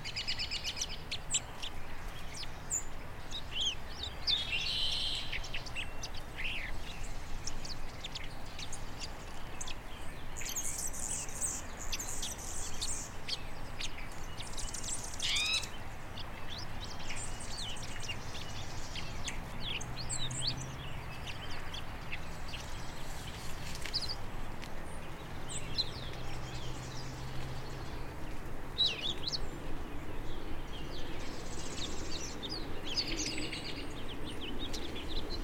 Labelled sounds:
Sooty Fox Sparrow (Passerella unalaschcensis)
- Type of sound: subsong